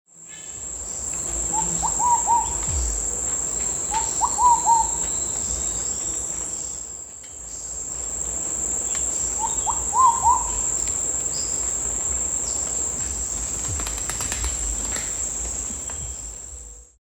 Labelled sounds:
Ruddy Pigeon (Patagioenas subvinacea)
- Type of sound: song
- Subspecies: berlepschi
- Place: Esmeraldas: Playa de Oro, village and vicinity, Río Santiago, Ecuador
- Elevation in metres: 60
- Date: 1997-11-25
- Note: Moore et al. 2013: Bird Sounds of Ecuador DVD Last interval shortened